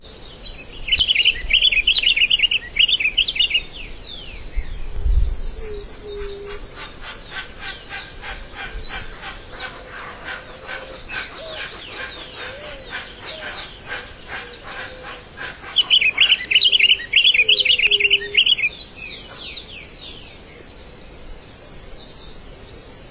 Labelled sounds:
Diademed Tanager (Stephanophorus diadematus)
- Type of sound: song
- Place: Arroyo Mataojo -Salto, Uruguay
- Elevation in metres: 140
- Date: 2011-10-23 06:00